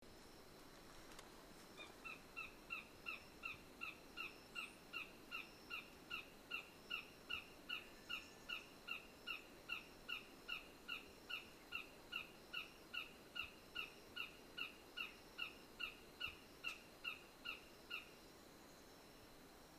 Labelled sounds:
Choco Tapaculo (Scytalopus chocoensis)
- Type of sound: song
- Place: Alto Galapagos, Colombia
- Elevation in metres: 1400
- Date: 2010-01-31 14:00